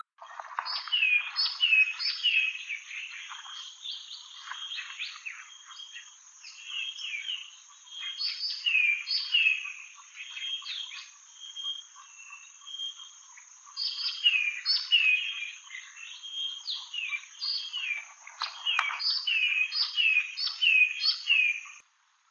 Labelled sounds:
Dusky Tit (Melaniparus funereus)
- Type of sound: song
- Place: Pump house Trail, Nr. Forest Station, Kakamega, Kenya
- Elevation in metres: 1600
- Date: 2016-03-25 10:30